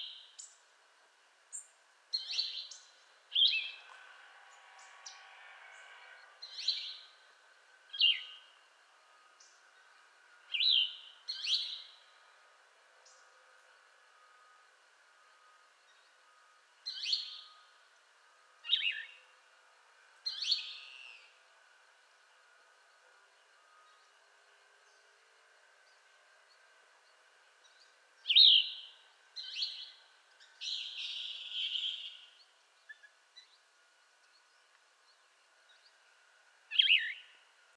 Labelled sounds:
Plumbeous Vireo (Vireo plumbeus)
- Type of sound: song